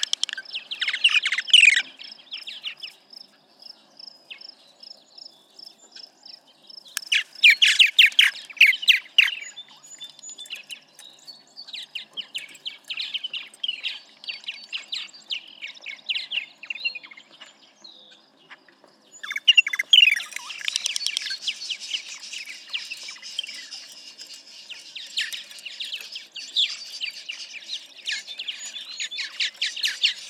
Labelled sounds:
Purple Martin (Progne subis)
- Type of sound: song